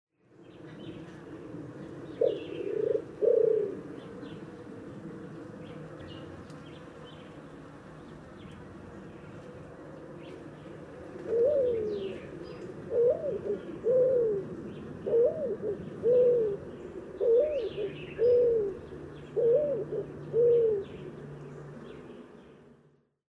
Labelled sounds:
White-crowned Pigeon (Patagioenas leucocephala)
- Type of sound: song
- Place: National Key Deer Refuge, No Name Key, Monroe Co., Florida, United States
- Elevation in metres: 0
- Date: 2013-06-13 09:58